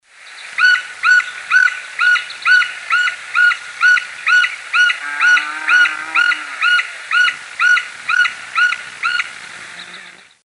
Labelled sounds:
Green-barred Woodpecker (Colaptes melanochloros)
- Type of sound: song
- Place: Reserva Itabo, Itaipu, Paraguay
- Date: 2003-09-03